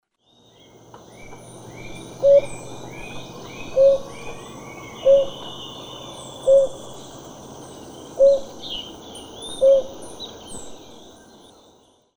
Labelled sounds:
Blue Ground Dove (Claravis pretiosa)
- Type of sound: song
- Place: Los Ríos: 'Río Palenque Science Center', Ecuador
- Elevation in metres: 300